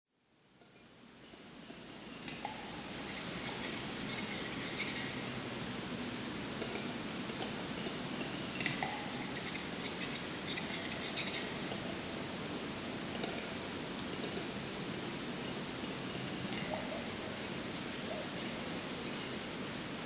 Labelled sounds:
Western Capercaillie (Tetrao urogallus)
- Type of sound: song
- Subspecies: urogallus
- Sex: male
- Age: adult
- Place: Gmina Augustów (near Augustów), Augustów County, Podlaskie Voivodeship, Poland
- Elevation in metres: 120
- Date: 2023-02-27 06:00